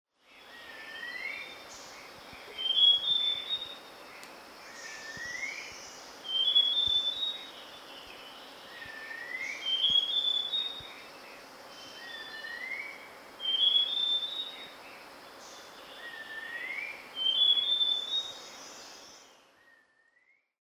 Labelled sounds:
Large Niltava (Niltava grandis)
- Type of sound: song
- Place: Baihualing, Gaoligong Shan, Yunnan, China
- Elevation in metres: 2210
- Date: 2008-05-24 10:55